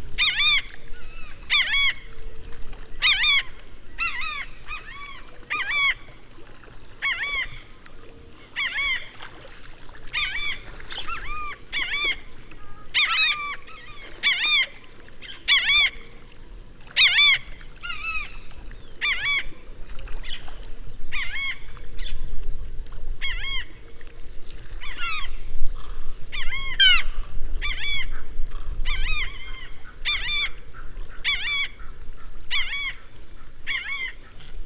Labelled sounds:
Large-billed Tern (Phaetusa simplex)
- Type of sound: flight call